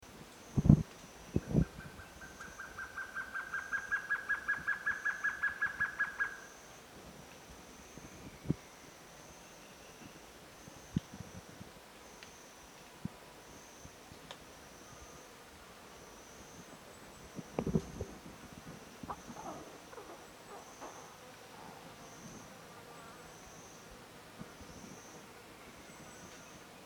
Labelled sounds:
Guianan Trogon (Trogon violaceus)
- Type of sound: song
- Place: Caracaraí, Roraima, Brazil
- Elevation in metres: 50
- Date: 2018-11-08 07:00